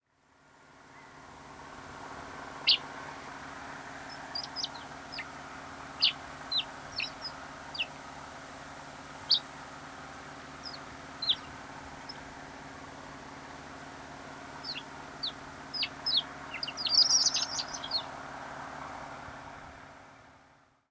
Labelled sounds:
Eurasian Tree Sparrow (Passer montanus)
- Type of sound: call, flight call
- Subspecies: saturatus
- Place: Jiuduansha Wetland National Nature Reserve, Shanghai, China
- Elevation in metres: 0
- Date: 2023-09-07 10:05